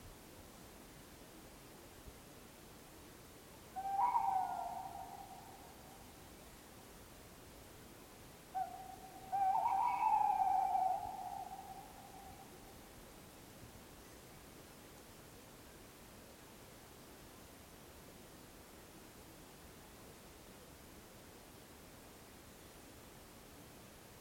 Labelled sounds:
Tawny Owl (Strix aluco)
- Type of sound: song